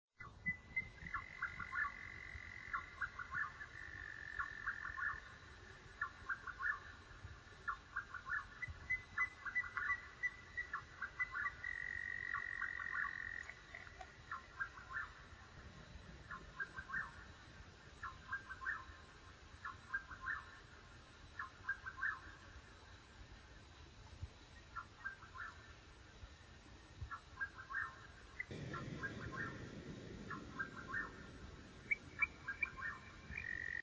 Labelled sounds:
Rufous Nightjar (Antrostomus rufus)
- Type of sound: call, song
- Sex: female, male
- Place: Tiraxi, Doctor Manuel Belgrano, Jujuy, Argentina
- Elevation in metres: 1700
- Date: 1998-12-02 19:30
- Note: Songs or calls from one nightjar calling from the ground among shrubs and grass in disturbed montane forest. At the end of the paved road